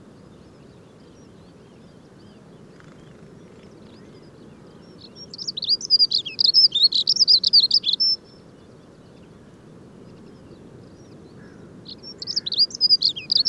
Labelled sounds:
Dunnock (Prunella modularis)
- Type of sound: song
- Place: Ballyvoge, Cork, County Cork, Ireland
- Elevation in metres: 50
- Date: 2022-04-13 08:00